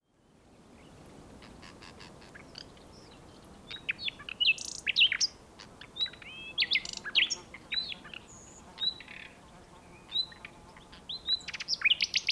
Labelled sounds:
Common Nightingale (Luscinia megarhynchos)
- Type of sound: song
- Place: Tierra de Tábara (near Perilla de Castro), Zamora, Castile and León, Spain
- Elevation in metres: 750
- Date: 2023-04-05 15:00